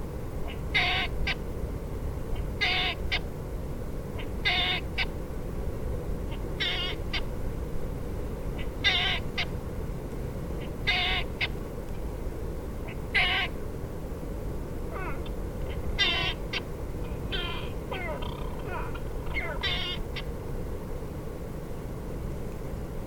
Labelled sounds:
European Storm Petrel (Hydrobates pelagicus)